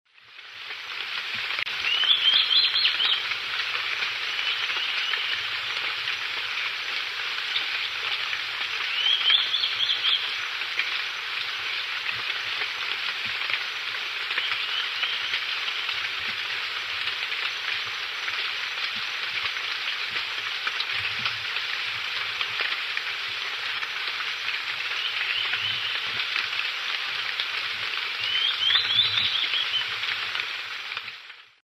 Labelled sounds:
White-cheeked Antbird (Gymnopithys leucaspis)
- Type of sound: subsong
- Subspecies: castaneus
- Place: Napo: Campococha area, Ecuador
- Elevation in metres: 400
- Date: 1995-12-23 15:50